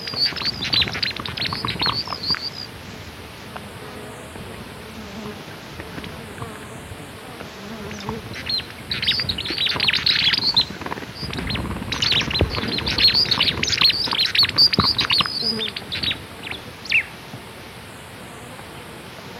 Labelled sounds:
White-winged Black Tyrant (Knipolegus aterrimus)
- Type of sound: males in display